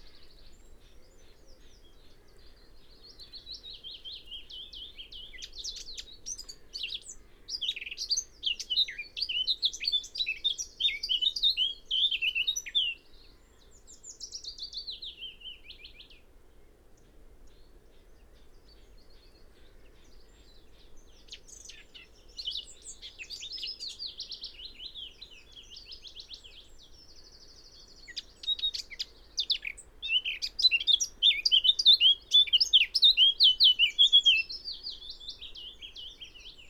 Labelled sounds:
Willow Warbler (Phylloscopus trochilus)
- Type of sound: song